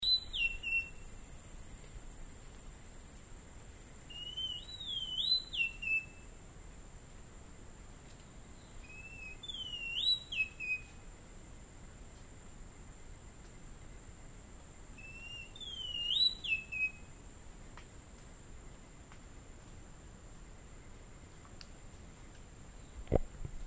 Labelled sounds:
Foothill Schiffornis (Schiffornis aenea)
- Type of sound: song
- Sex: male
- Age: adult
- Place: Reserva Natural La Isla Escondida, Orito, Putumayo, Colombia
- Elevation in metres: 950
- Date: 2020-02-26 14:00